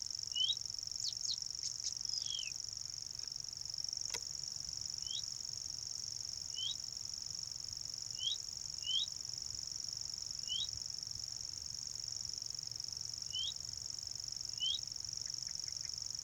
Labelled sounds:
Thrush Nightingale (Luscinia luscinia)
- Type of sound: song